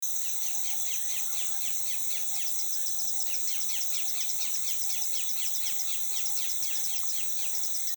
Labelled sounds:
Scarlet-chested Sunbird (Chalcomitra senegalensis)
- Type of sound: call
- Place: Wassadougou, Tambacounda, Tambacounda, Senegal
- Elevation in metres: 20
- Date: 2017-11-17 14:00